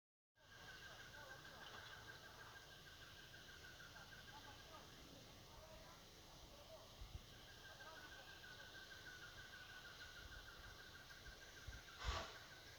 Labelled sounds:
Pacific Pygmy Owl (Glaucidium peruanum)
- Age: adult
- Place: Trigopampa, Otuzco, La Libertad, Peru
- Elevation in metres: 2700
- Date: 2020-10-16 17:27